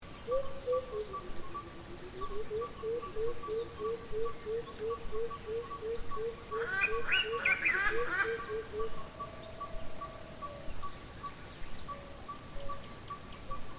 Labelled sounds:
Senegal Coucal (Centropus senegalensis)
- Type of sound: song
- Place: Mbam et Djerem National Park, main forest transect, ecotone savanna-forest, Cameroon
- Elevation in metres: 800
- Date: 2019-03-06 09:00
- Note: Probably same male as XC468030, but from 50 meters with respect to this point. Recording distance was 20 meters